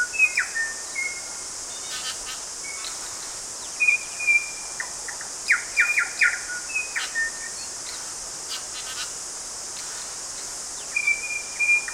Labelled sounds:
New Zealand Bellbird (Anthornis melanura)